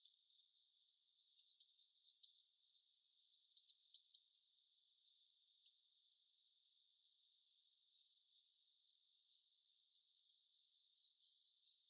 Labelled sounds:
Black Redstart (Phoenicurus ochruros)
- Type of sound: begging call